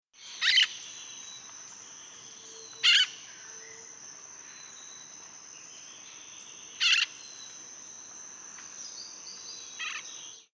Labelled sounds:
Finsch's Parakeet (Psittacara finschi)
- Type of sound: call
- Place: Carara NP area, Puntarenas, Costa Rica
- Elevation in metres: 10
- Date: 2010-03-23 06:25